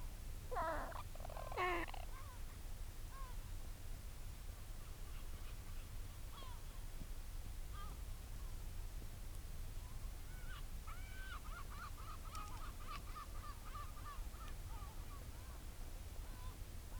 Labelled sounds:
European Storm Petrel (Hydrobates pelagicus)